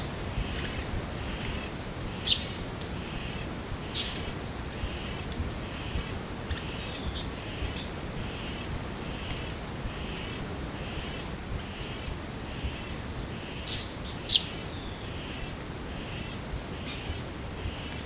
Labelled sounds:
Rufous Gnateater (Conopophaga lineata)
- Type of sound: call